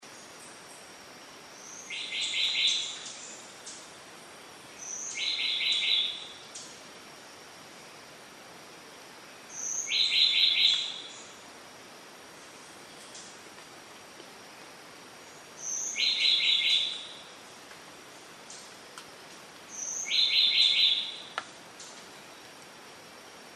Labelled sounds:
White-breasted Wood Wren (Henicorhina leucosticta)
- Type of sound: song
- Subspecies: hauxwelli
- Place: Ecuador Bosque Protector Colonso, Tena, Napo, Ecuador
- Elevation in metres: 1300
- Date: 2011-12-10 17:00